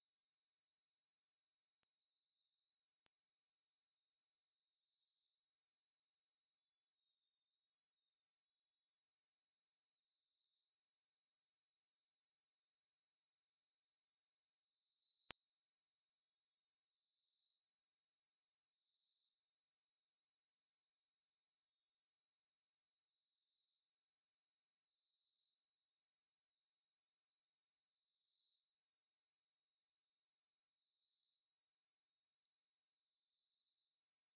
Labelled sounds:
Western Barn Owl (Tyto alba)